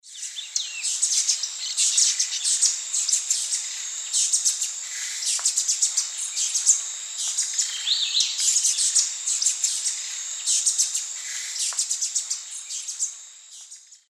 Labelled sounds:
Yellow-backed Tanager (Hemithraupis flavicollis)
- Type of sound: song, agitated song
- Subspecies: peruana
- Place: Sucumbíos: 'La Selva Jungle Lodge', n bank Río Napo, Ecuador
- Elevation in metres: 220